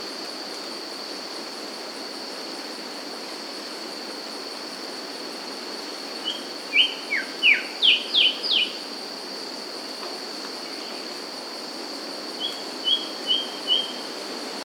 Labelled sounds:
Vogelkop Whistler (Pachycephala meyeri)
- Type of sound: song